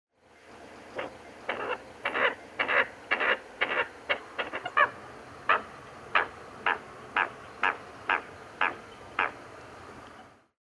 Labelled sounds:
American Coot (Fulica americana)
- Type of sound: call
- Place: Ramer Lake, Calipatria, Imperial County, California, United States
- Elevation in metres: -50
- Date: 2013-03-13 19:21